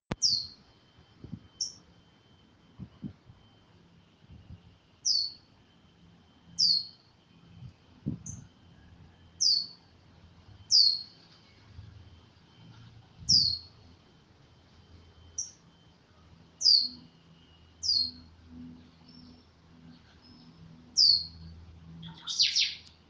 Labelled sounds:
Scrub Blackbird (Dives warczewiczi)
- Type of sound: alarm call
- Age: adult
- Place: San Borja, Provincia de Lima, Municipalidad Metropolitana de Lima, Peru
- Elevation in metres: 160
- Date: 2022-10-11 02:00